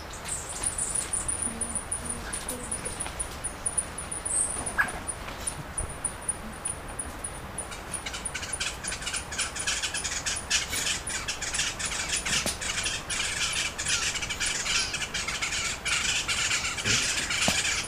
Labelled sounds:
Rufous Wren (Cinnycerthia unirufa)
- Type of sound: song